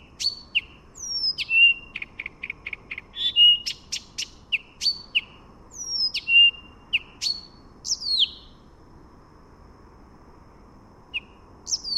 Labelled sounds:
Blyth's Reed Warbler (Acrocephalus dumetorum)
- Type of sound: song